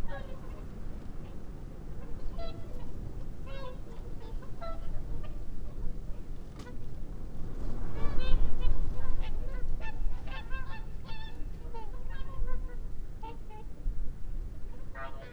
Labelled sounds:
Whooper Swan (Cygnus cygnus)